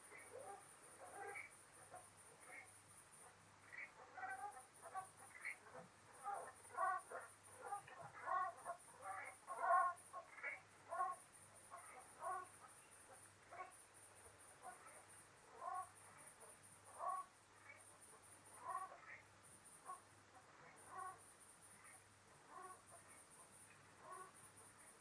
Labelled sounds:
Brant Goose (Branta bernicla)
- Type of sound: nocturnal flight call